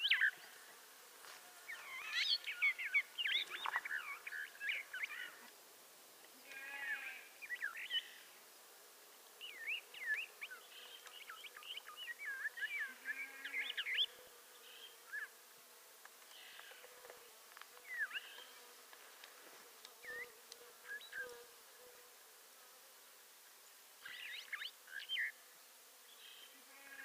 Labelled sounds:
Grey Thrasher (Toxostoma cinereum)
- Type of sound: song